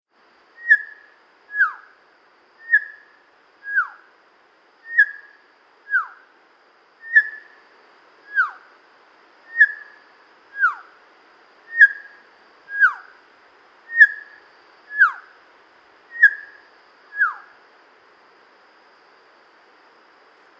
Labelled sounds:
Barred Honeyeater (Glycifohia undulata)
- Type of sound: song
- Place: Parc Provincial de La Riviere bleue, New Caledonia, France
- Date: 2009-07-01